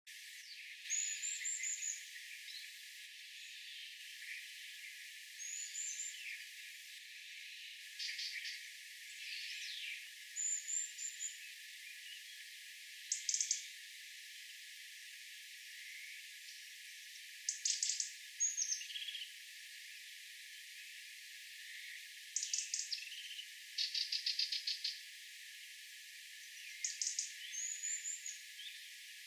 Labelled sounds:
European Crested Tit (Lophophanes cristatus)
- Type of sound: call, song
- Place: observatorio del acebrón, el rocío, huelva, andalucía, Spain
- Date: 2015-10-08